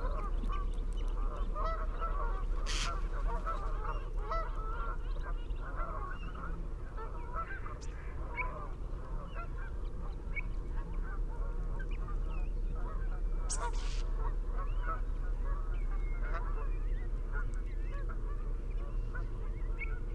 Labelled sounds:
Canada Goose (Branta canadensis)
- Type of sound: call